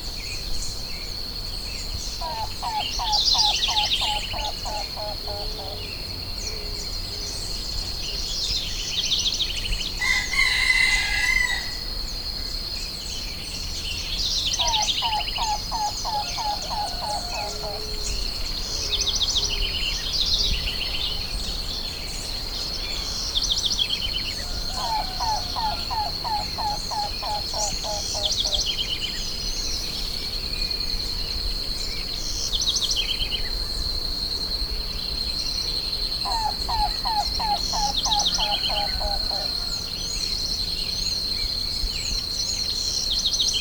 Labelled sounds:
Dark-billed Cuckoo (Coccyzus melacoryphus)
- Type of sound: call